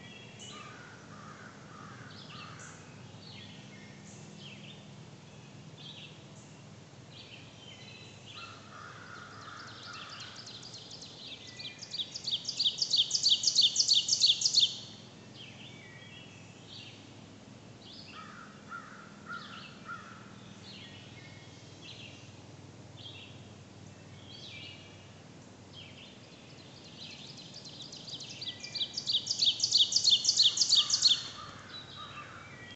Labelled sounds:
Ovenbird (Seiurus aurocapilla)
- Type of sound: song